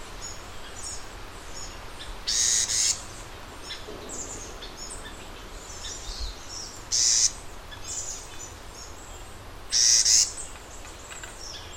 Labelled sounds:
Bewick's Wren (Thryomanes bewickii)
- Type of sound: call